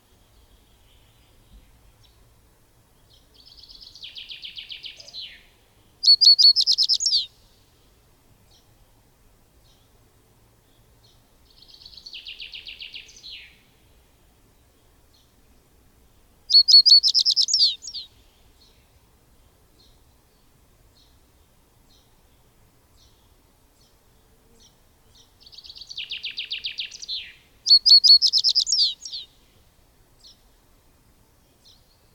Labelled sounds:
Common Reed Bunting (Emberiza schoeniclus)
- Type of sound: song